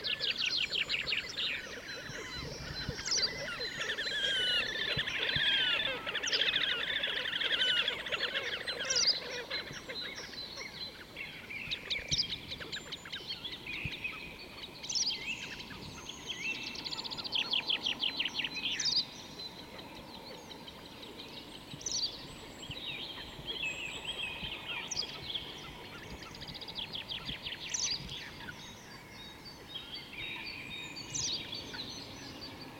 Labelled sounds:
Horned Grebe (Podiceps auritus)